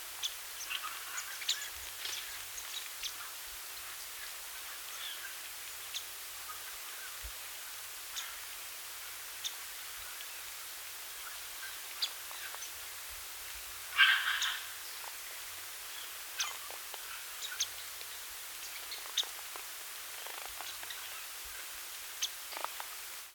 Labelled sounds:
Varied Sittella (Daphoenositta chrysoptera)